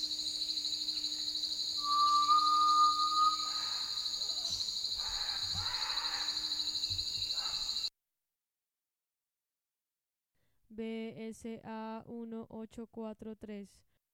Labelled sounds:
Cinereous Tinamou (Crypturellus cinereus)
- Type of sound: song